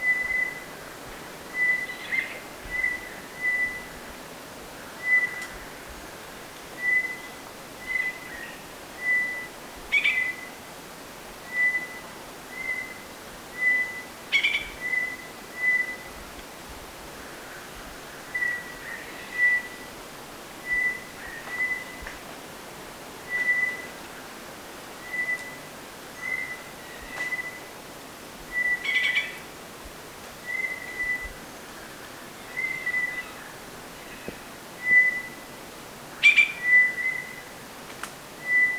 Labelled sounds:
Yellow-streaked Greenbul (Phyllastrephus flavostriatus)
- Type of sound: call